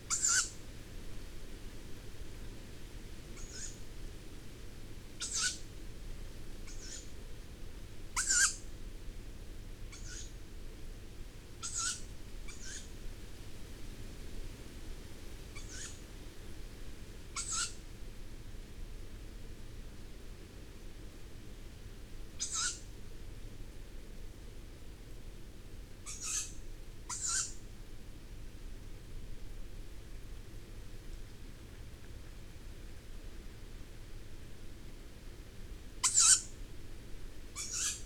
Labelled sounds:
Tawny Owl (Strix aluco)
- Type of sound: call